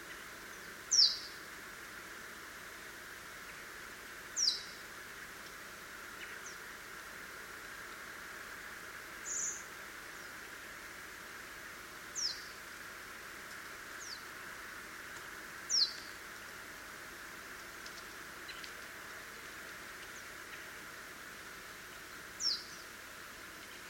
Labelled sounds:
Common Reed Bunting (Emberiza schoeniclus)
- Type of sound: call